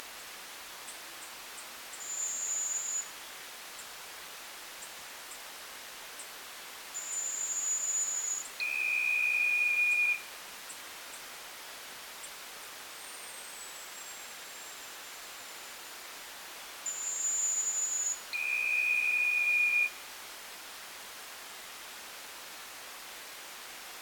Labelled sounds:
Paramo Seedeater (Catamenia homochroa)
- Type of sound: song
- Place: Corani Forest, Chapare, Departamento de Cochabamba, Bolivia
- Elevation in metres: 2900
- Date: 2022-08-13 15:33